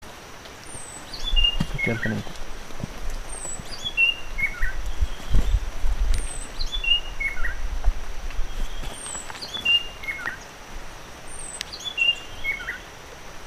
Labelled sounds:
Grey-breasted Wood Wren (Henicorhina leucophrys)
- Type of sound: song
- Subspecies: brunneiceps
- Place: El Cairo, Valle del Cauca, Colombia
- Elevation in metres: 1996
- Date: 2017-05-21 11:49
- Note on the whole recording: The recording were not modified. The bird was observed and identified as Henicorhina sp. and we think it could be H. leucophrys but not sure. In the area is also present H. negreti. After this song I made playback and I will share the other songs next to this one